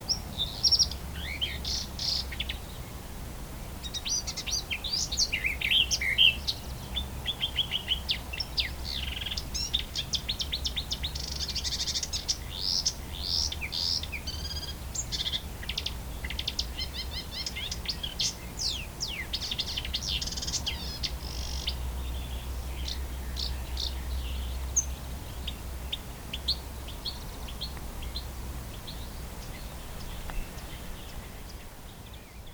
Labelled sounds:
Marsh Warbler (Acrocephalus palustris)
- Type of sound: song
- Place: Combe d'en Haut, Lajoux, Jura, France
- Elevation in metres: 1000
- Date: 2013-05-27 08:00
- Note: Imitating Black Redstart at start of recording, also House Martin (0:22)